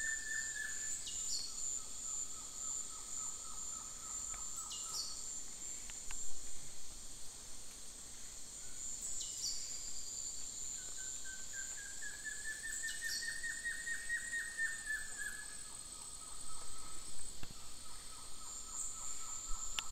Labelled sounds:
Buff-throated Woodcreeper (Xiphorhynchus guttatus)